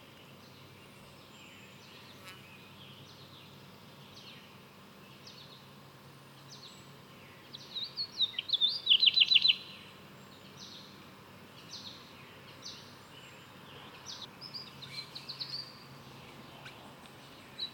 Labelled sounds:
House Finch (Haemorhous mexicanus)
- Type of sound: song